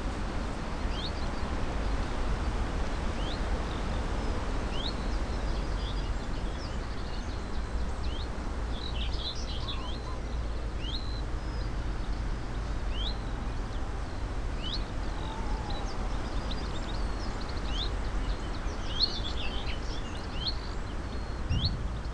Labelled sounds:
Common Chiffchaff (Phylloscopus collybita)